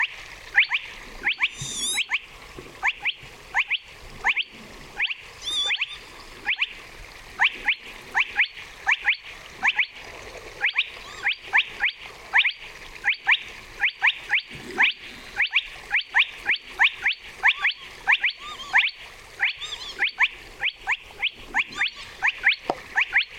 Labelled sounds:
Spotted Crake (Porzana porzana)
- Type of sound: song
- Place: Tjele, Viborg Municipality, Central Denmark Region, Denmark
- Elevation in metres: 10
- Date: 2023-07-14 23:00
- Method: in the hand
- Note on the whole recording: Two birds nearby each other